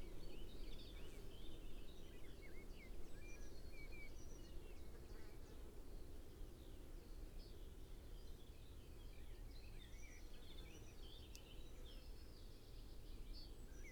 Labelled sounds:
Willow Warbler (Phylloscopus trochilus)